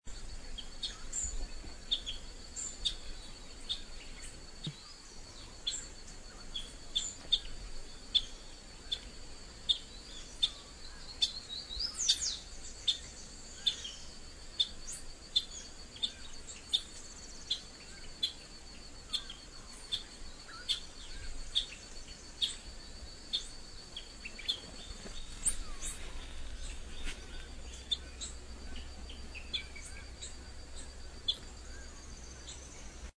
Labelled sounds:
White-lined Tanager (Tachyphonus rufus)
- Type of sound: call
- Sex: male
- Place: Parque Nacional Chaco, Sargento Cabral Department, Chaco Province, Argentina
- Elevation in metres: 80
- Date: 1998-08-24 08:00
- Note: Calls of a male tanager following a mixed flock. Near Laguna Yacaré, a large oxbow lake surrounded with mature humid forest up to 25 m high